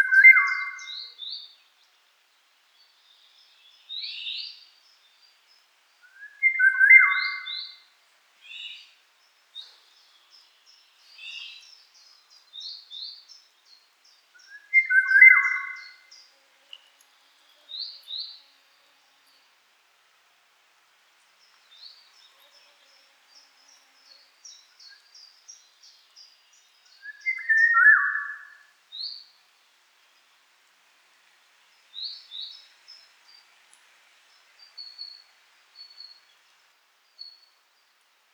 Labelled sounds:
Eurasian Golden Oriole (Oriolus oriolus)